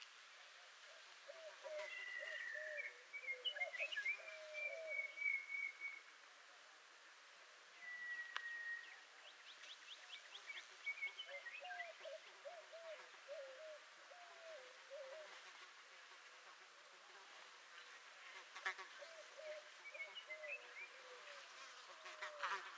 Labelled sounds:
Montezuma Quail (Cyrtonyx montezumae)
- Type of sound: duet